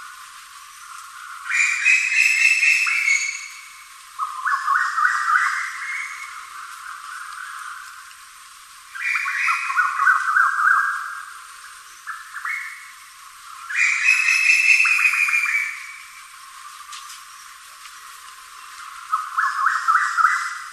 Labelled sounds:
Asian Koel (Eudynamys scolopaceus)